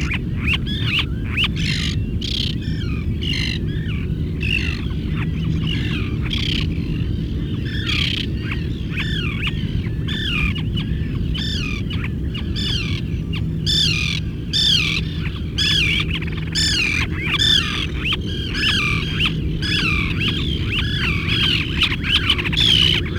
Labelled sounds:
Semipalmated Plover (Charadrius semipalmatus)
- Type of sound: call